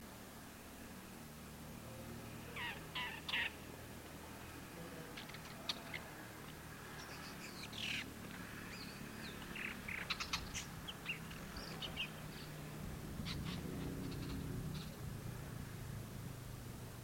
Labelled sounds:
Isabelline Shrike (Lanius isabellinus)
- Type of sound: call
- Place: Bulgan, Ömnögovi, Mongolia
- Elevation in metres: 1400
- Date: 2017-05-22 18:00